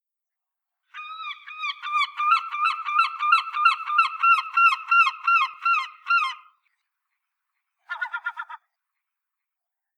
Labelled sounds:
European Herring Gull (Larus argentatus)
- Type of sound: call, song
- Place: Noirmoutier-en-l'Île, Vendée, Pays de la Loire, France
- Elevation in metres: 10
- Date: 2016-08-05 17:52